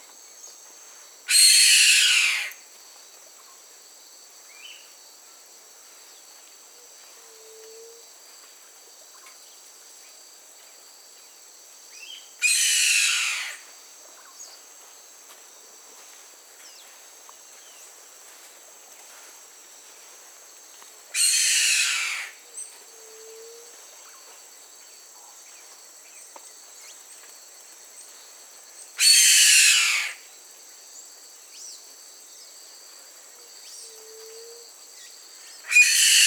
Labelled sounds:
Black Caracara (Daptrius ater)
- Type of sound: call
- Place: Sani Lodge, Sucumbíos, Ecuador
- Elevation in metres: 240
- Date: 2019-06-01 07:30